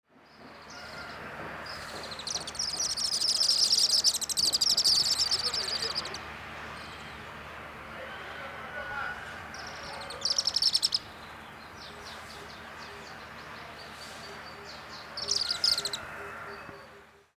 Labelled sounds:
African Palm Swift (Cypsiurus parvus)
- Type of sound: call
- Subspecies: myochrous
- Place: Endebess, Trans-Nzoia County, Kenya
- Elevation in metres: 1900
- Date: 2017-12-06 09:00